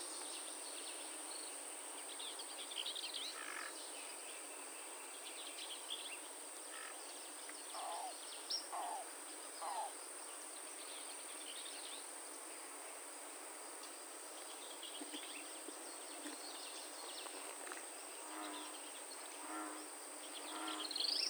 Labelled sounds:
Yellow-billed Cuckoo (Coccyzus americanus)
- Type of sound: call